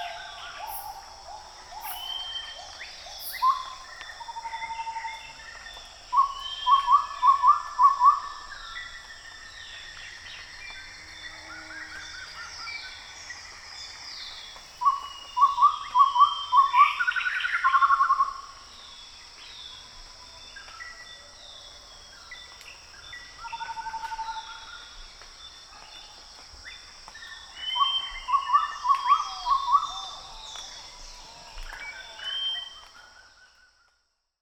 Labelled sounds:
Chestnut-rumped Babbler (Stachyris maculata)
- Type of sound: song